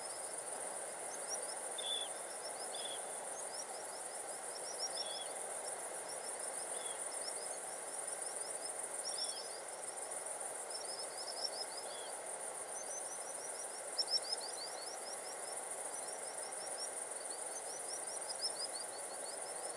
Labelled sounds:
Dunlin (Calidris alpina)
- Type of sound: nocturnal flight call